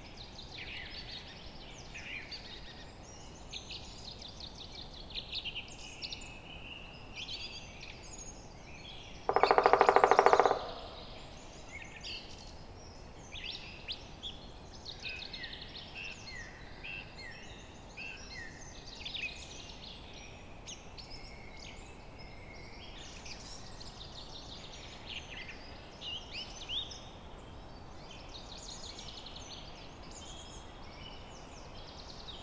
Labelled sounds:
Eurasian Three-toed Woodpecker (Picoides tridactylus)
- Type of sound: drumming